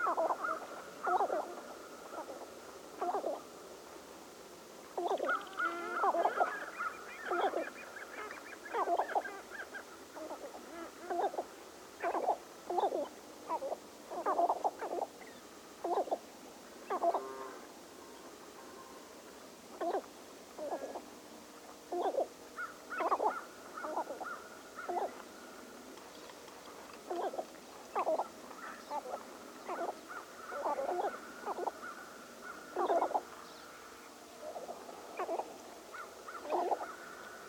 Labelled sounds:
Sharp-tailed Grouse (Tympanuchus phasianellus)
- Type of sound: call